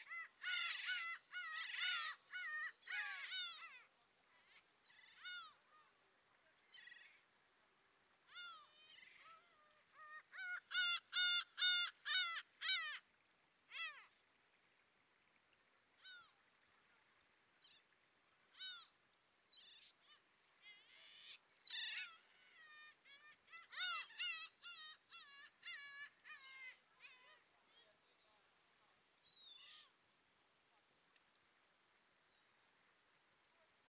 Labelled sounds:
Black-tailed Gull (Larus crassirostris)